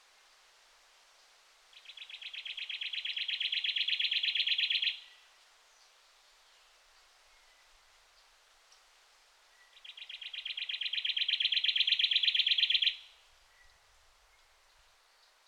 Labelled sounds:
Evergreen Forest Warbler (Bradypterus lopezi)
- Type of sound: song